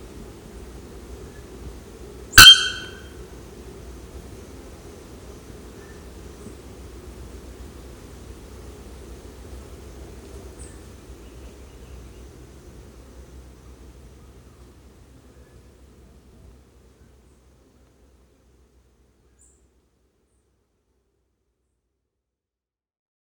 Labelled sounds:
Bare-throated Bellbird (Procnias nudicollis)
- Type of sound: song